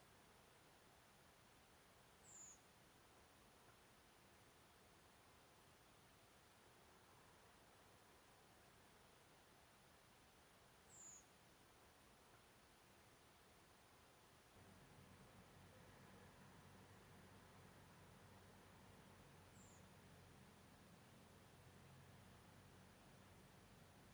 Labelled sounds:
Redwing (Turdus iliacus)
- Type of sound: flight call
- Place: Villelongue-de-la-Salanque, Pyrénées-Orientales, Occitanie, France
- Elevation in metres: 10
- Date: 2018-11-02 00:30